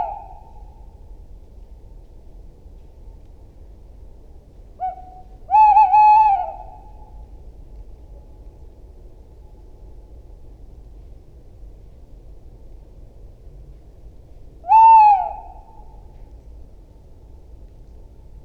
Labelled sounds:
Tawny Owl (Strix aluco)
- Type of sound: song